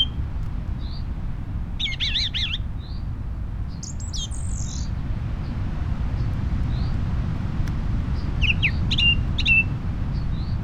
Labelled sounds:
Song Thrush (Turdus philomelos)
- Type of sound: song